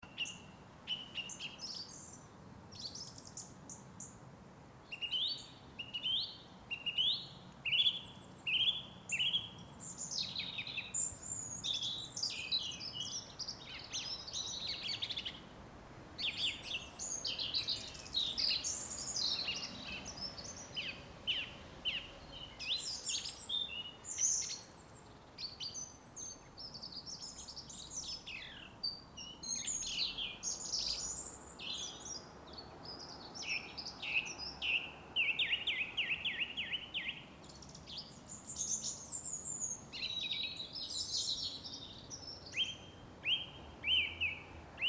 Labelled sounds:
Song Thrush (Turdus philomelos)
- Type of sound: call, song
- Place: London Borough of Barnet (near London), Greater London, England, United Kingdom
- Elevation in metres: 80
- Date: 2016-12-31 08:06
- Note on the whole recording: raw recording without modification